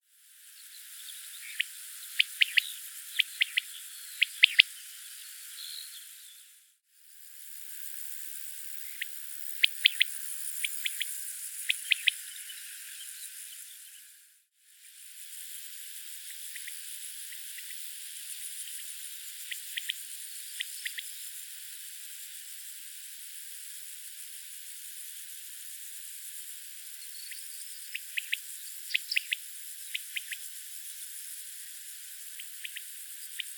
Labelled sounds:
Common Quail (Coturnix coturnix)
- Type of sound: song
- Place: Laascher Wiesen, Gartow, Niedersachsen, Germany
- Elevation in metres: 15
- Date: 2012-07-04
- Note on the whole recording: in a partly wet meadow